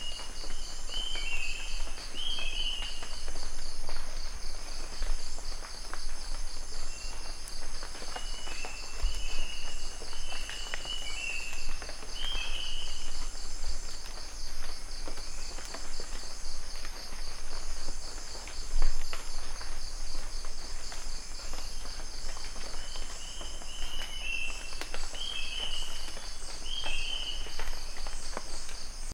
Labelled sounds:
Rusty-breasted Cuckoo (Cacomantis sepulcralis)
- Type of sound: song